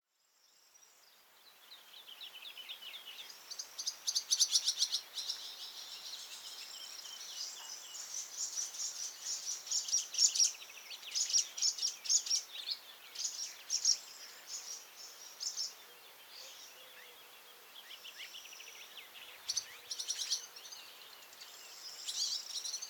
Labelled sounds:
Barn Swallow (Hirundo rustica)
- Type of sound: alarm call, call
- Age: adult
- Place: Valle del Guadiato (near Villaviciosa de Córdoba), Córdoba, Andalucía, Spain
- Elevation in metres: 320
- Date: 2022-05-26
- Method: in the hand